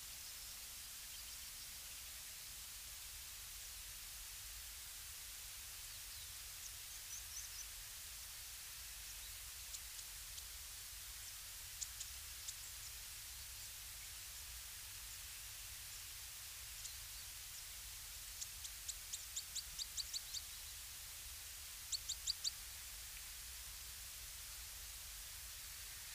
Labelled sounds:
Zitting Cisticola (Cisticola juncidis)